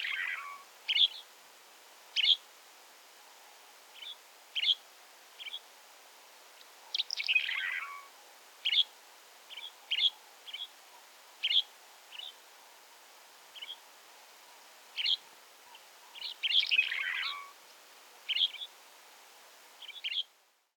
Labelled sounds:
Red-breasted Swallow (Cecropis semirufa)
- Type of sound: song